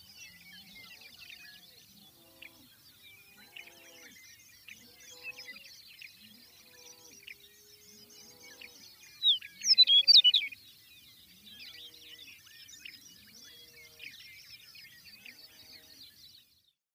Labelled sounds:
Chestnut-collared Longspur (Calcarius ornatus)